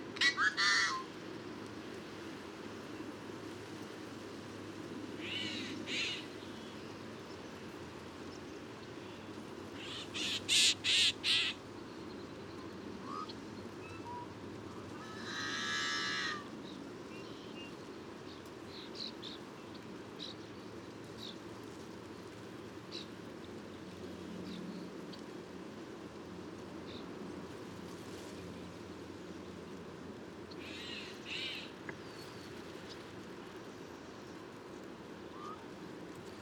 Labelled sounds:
Yellow-headed Blackbird (Xanthocephalus xanthocephalus)